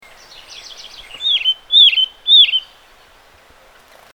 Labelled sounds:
Grey-eyed Greenlet (Hylophilus amaurocephalus)
- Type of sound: canto
- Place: Pico do Jabre, Matureia-PB, Paraíba, Brazil
- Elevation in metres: 960
- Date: 2015-01-16 06:00
- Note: habitat:Floresta Seca; recorder:Sony PCM-M10; microphone:Sennheiser ME-066; weather:Ensolarado